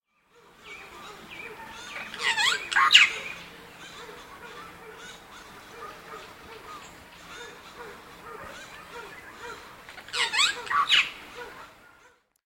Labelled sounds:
Burchell's Starling (Lamprotornis australis)
- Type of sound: call
- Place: Ngamiland South District, North West, Botswana
- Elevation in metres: 950
- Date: 2014-02-11 13:00